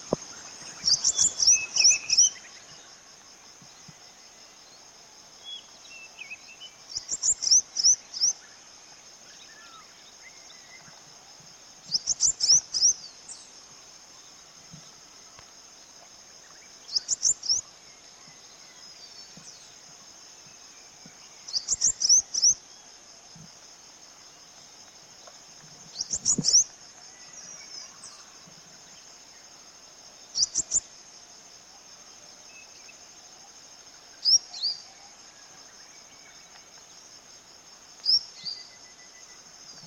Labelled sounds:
Red-throated Sunbird (Anthreptes rhodolaemus)
- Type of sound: call